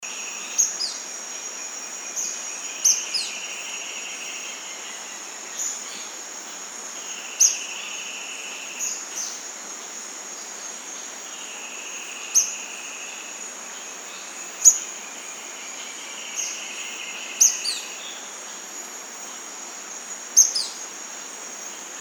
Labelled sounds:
Whiskered Myiobius (Myiobius barbatus)
- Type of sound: call?
- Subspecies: mastacalis
- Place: Michelin forest reserve, Ituberá, BA, Brazil
- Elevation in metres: 200
- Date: 2007-09-28 16:42